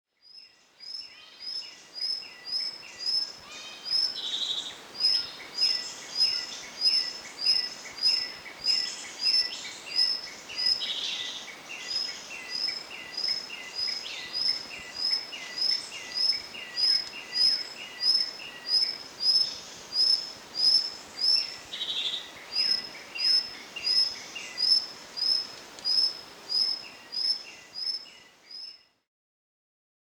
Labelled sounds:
Palawan Flycatcher (Ficedula platenae)
- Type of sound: song
- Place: Palawan, Philippines